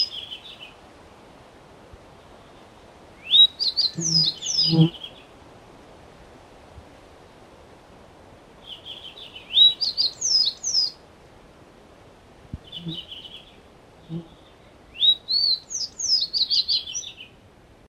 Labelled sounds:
Grey Bunting (Emberiza variabilis)
- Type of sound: song